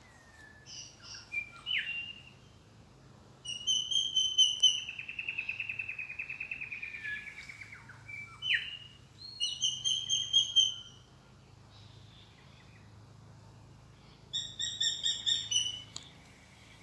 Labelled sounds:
Spangled Drongo (Dicrurus bracteatus)
- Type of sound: song